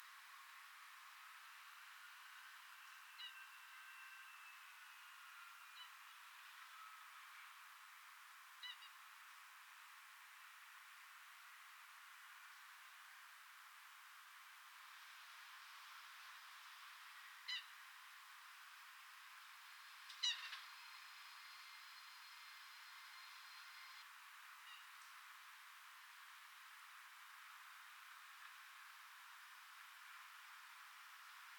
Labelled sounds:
Eurasian Coot (Fulica atra)
- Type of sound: nocturnal flight call
- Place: Maresme (near El Masnou), Barcelona, Catalunya, Spain
- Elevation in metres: 40
- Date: 2022-11-26 22:52
- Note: Recorded by night at 500 m of seashore. Looks like Fulica atra